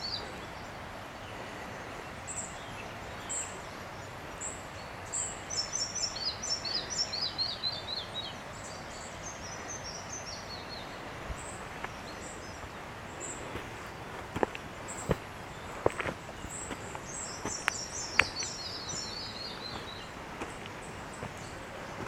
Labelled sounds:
Red-breasted Flycatcher (Ficedula parva)